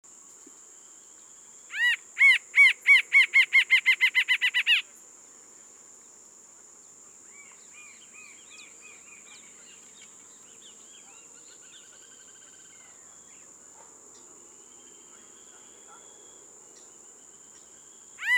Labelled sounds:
Rufous-winged Antshrike (Thamnophilus torquatus)
- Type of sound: song
- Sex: female, male
- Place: São Francisco do Conde, Bahia, Brazil
- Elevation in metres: 0
- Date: 2001-11-25 07:55
- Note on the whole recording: mangroves along rio Traripe - male in foreground, female in background